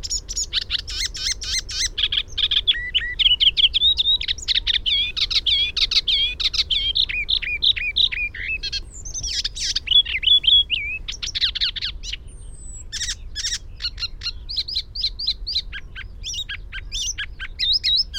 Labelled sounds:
Icterine Warbler (Hippolais icterina)
- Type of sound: song